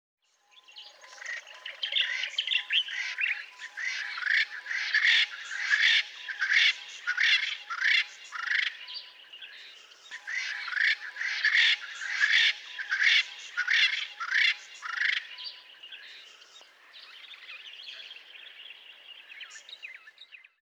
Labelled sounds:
Double-spurred Spurfowl (Pternistis bicalcaratus)
- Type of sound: song
- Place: Fatick, Fatick, Senegal
- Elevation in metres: 0
- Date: 2007-01-31 07:30